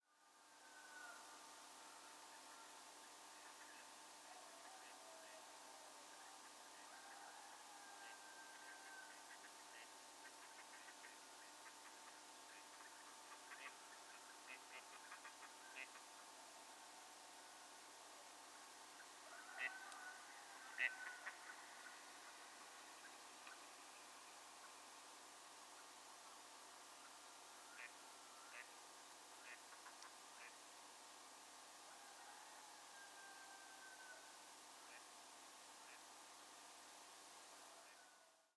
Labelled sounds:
Gadwall (Mareca strepera)
- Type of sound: nocturnal flight call
- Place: Stepnoy, Sozak, South Kazakhstan Province, Kazakhstan
- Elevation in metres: 260
- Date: 2022-04-02 03:57